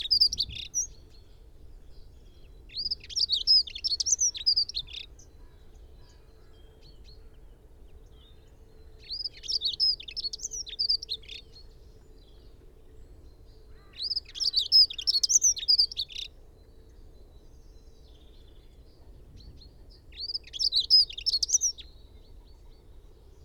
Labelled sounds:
Dunnock (Prunella modularis)
- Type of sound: song
- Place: Ryedale District (near West Lutton), North Yorkshire, England, United Kingdom
- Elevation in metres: 90
- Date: 2016-02-21 08:01